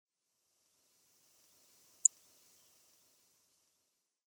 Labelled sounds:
Rustic Bunting (Emberiza rustica)
- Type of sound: call
- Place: Kuusamo, Koillismaa, Northern Ostrobothnia, Finland
- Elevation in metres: 260
- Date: 2008-06-09 04:18